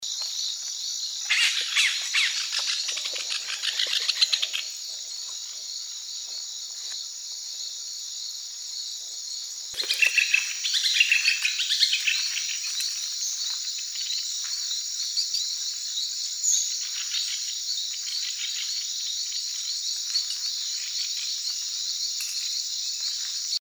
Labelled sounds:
Yellow-billed Nunbird (Monasa flavirostris)
- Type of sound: call
- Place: Laguna Sauce area, San Martin, Peru
- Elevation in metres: 800
- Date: 2013-06-17 16:30
- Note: Response to playback from a pair perched about 12m up in midstory of acacia-like tree in semi-humid upper tropical forest. A section was edited out at about 9sec